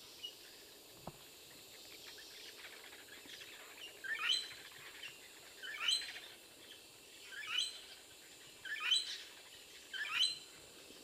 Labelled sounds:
Brown-hooded Parrot (Pyrilia haematotis)
- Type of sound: call